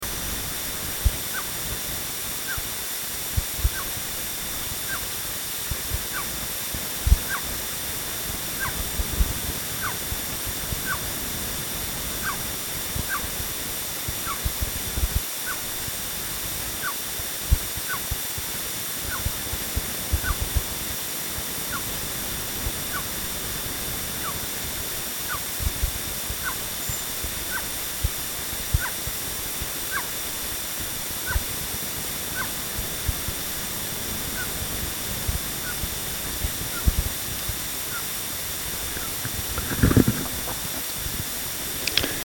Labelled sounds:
Chestnut-bellied Malkoha (Phaenicophaeus sumatranus)
- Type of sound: call
- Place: Way Kambas National Park, Lampung Region, Sumatra, Indonesia
- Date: 1994-10-09